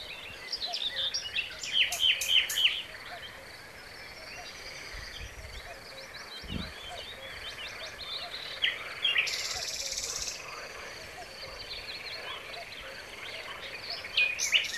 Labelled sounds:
Common Nightingale (Luscinia megarhynchos)
- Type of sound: song